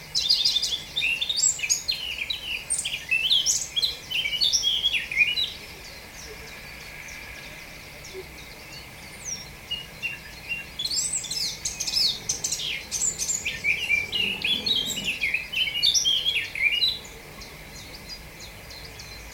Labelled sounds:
Eurasian Blackcap (Sylvia atricapilla)
- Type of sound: song